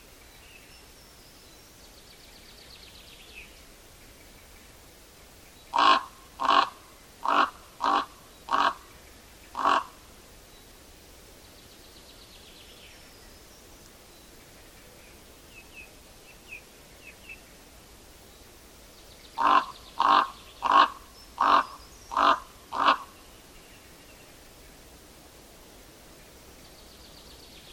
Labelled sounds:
Northern Raven (Corvus corax)
- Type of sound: call